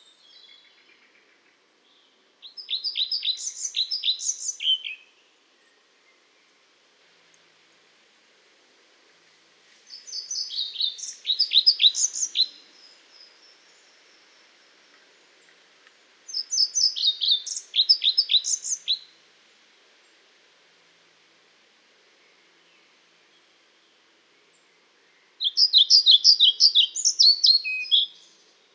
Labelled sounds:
European Pied Flycatcher (Ficedula hypoleuca)
- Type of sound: song